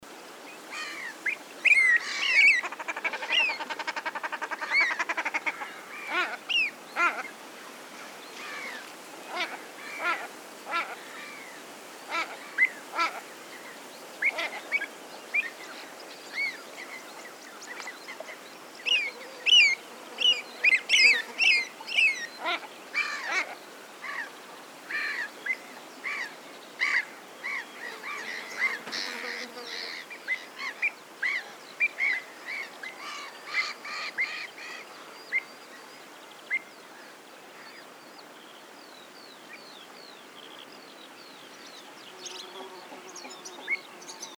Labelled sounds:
Pied Avocet (Recurvirostra avosetta)
- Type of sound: call
- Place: Simmond's Pool, Teal Hide, Norfolk, England, United Kingdom
- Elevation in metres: 0
- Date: 2022-05-26 09:26